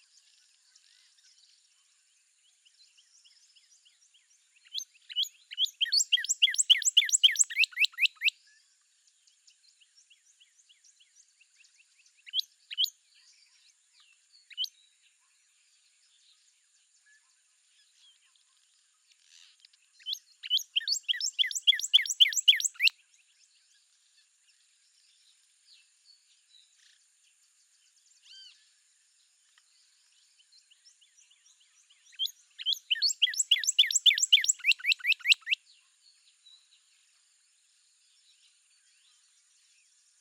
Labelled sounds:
Northern Cardinal (Cardinalis cardinalis)
- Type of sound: song